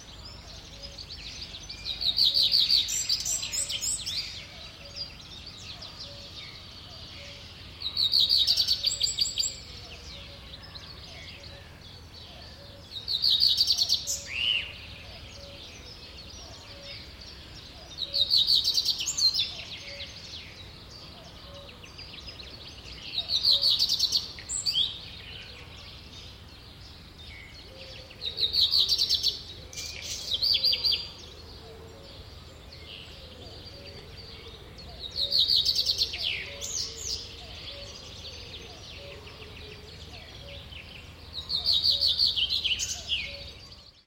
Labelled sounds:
Common Redstart (Phoenicurus phoenicurus)
- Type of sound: song